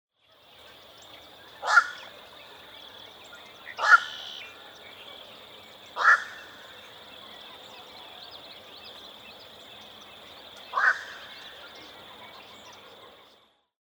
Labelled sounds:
Black-crowned Night Heron (Nycticorax nycticorax)
- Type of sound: flight call
- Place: Orlando Wetlands, Christmas, Orange County, Florida, United States
- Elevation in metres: 0
- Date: 2014-03-16 08:12
- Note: flying across marsh